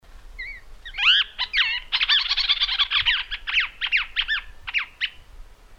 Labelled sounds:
Suiriri Flycatcher (Suiriri suiriri)
- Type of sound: song
- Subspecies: burmeisteri
- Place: Patrocínio, Minas Gerais State, Brazil
- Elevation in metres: 1200
- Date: 2011-05-28 07:00